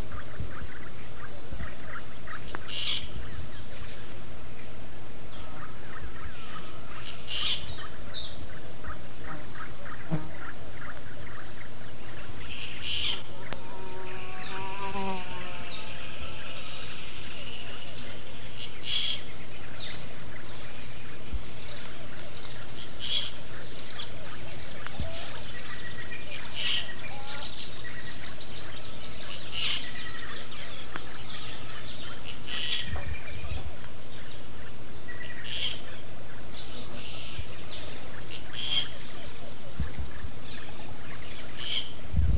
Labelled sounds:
White-bellied Spinetail (Mazaria propinqua)
- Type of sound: call